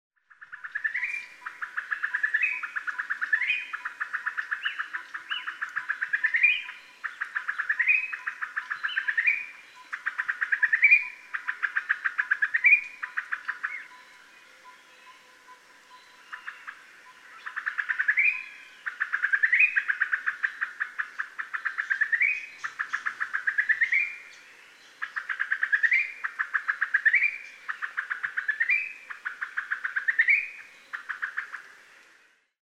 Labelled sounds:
Little Greenbul (Eurillas virens)
- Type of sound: song
- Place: Nyachisala Forest, Kakoma, Mwinilunga, Northwestern Province, Zambia
- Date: 2019-09-18 06:30